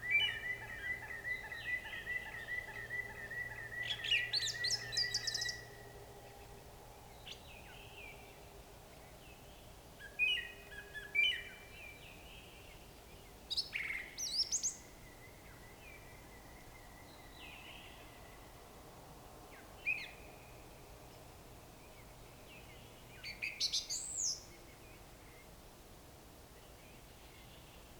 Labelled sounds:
Song Thrush (Turdus philomelos)
- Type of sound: song